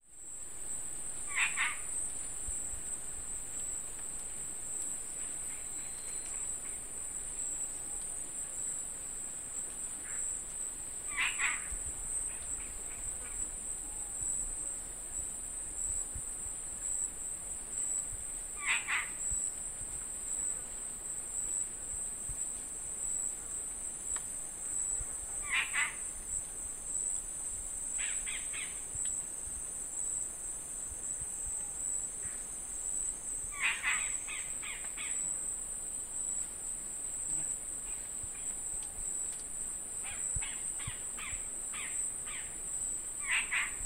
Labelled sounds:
Sulphur-bellied Tyrant-Manakin (Neopelma sulphureiventer)
- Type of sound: song
- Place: Maronal below Galicia, río Tapiche, Peru
- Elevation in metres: 100
- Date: 2012-11-06 14:25
- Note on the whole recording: Habitat: Scrubby bamboo and with mixed with short trees and vine tangles on waterlogged but not flooded soil (floods for much of the year). Scattered larger trees, including Ficus and Cecropia